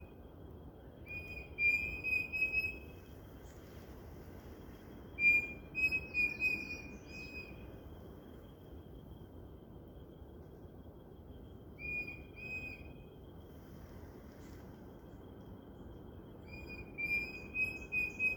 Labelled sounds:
Pavonine Cuckoo (Dromococcyx pavoninus)
- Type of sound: duet
- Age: adult
- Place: Parque Nacional Iguazú, Misiones, Argentina
- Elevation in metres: 190
- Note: Comunicación vocal entre 2 individuos, de uno y otro lado del Sendero. Selva de Guatambú y Laurel con sotobosque de Tacuapí tupido